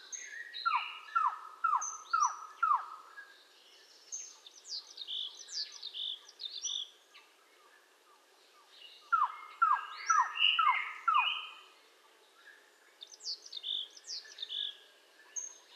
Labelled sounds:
Mountain Trogon (Trogon mexicanus)
- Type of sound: song